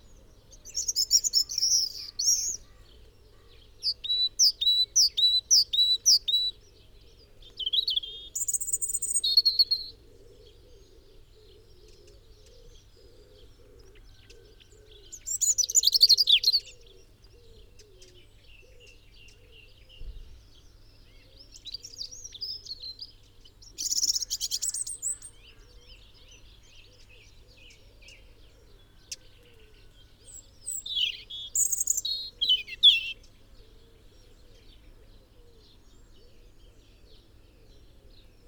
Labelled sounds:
Great Tit (Parus major)
- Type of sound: song